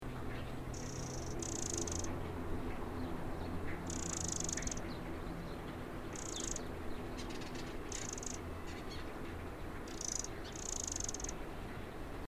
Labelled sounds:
Eurasian Wren (Troglodytes troglodytes)
- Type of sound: call
- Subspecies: zetlandicus
- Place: Quendale, Shetland Islands, Scotland, United Kingdom
- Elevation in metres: 10
- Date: 2021-09-15 08:30
- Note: Calls from two birds; Starling in background